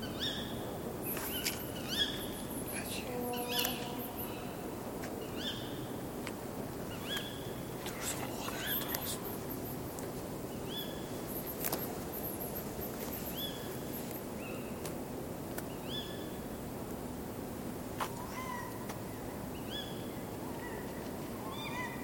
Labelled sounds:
Tawny Owl (Strix aluco)